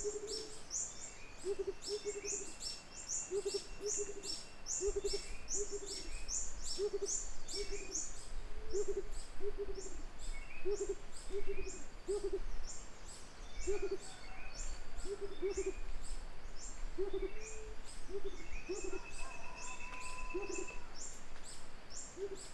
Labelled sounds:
Rufous Motmot (Baryphthengus martii)
- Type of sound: song